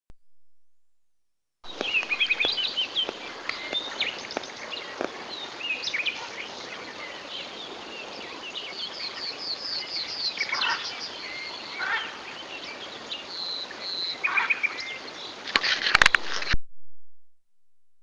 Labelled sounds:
Common Nightingale (Luscinia megarhynchos)
- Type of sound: song
- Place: Ellend, Pécs District, Baranya, Hungary
- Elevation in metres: 170
- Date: 2018-05-18 19:00